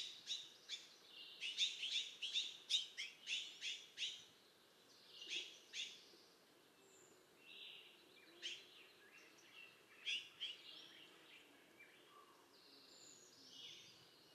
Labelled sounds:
Mexican Jay (Aphelocoma wollweberi)
- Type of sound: call